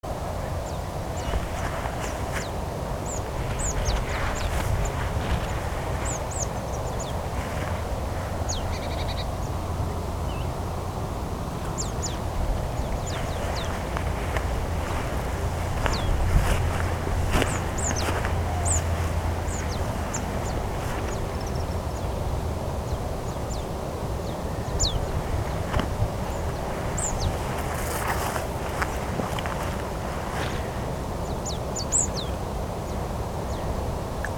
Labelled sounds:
Marsh Tit (Poecile palustris)
- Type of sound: call, autumn call
- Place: Cheboksarskiy Rayon, Chuvashia, Russian Federation
- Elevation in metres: 90
- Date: 2019-08-13 08:00